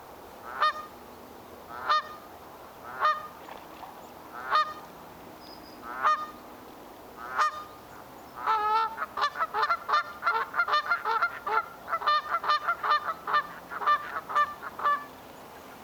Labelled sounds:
Canada Goose (Branta canadensis)
- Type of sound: call